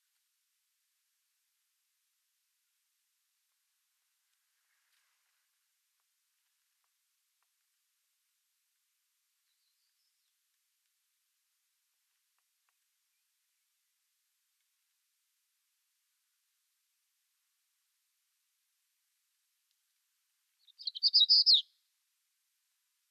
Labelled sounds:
Black-throated Grey Warbler (Setophaga nigrescens)